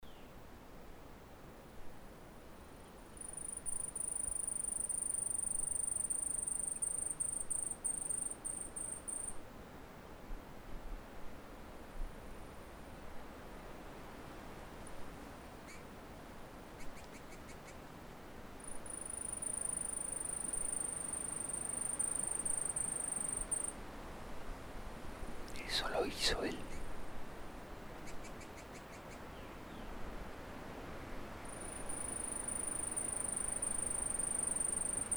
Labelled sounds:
Gilded Sapphire (Hylocharis chrysura)
- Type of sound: song
- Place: Estancia San Simon (ruta 174), Santo Tome, Corrientes, Argentina
- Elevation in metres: 50
- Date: 2011-09-07
- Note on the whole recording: continuacion 2